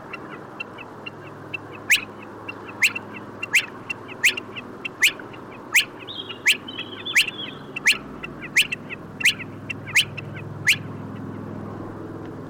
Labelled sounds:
Spotted Crake (Porzana porzana)
- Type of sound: song